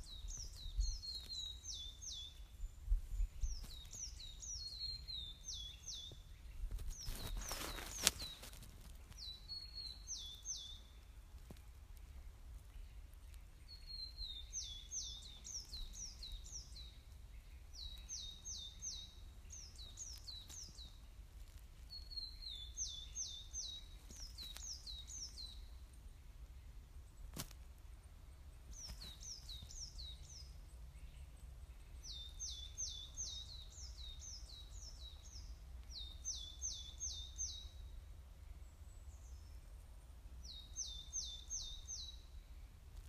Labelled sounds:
Willow Tit (Poecile montanus)
- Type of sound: song